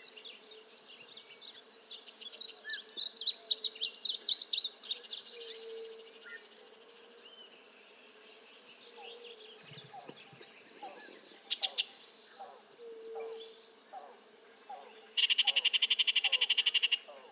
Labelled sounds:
Yellow-billed Cuckoo (Coccyzus americanus)
- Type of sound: song